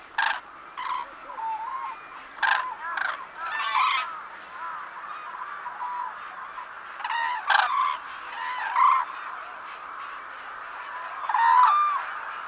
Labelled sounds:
Black-necked Crane (Grus nigricollis)
- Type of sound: flight call